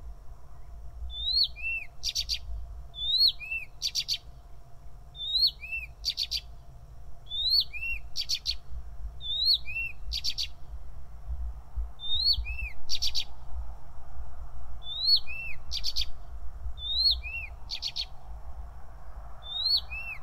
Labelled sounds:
Blyth's Reed Warbler (Acrocephalus dumetorum)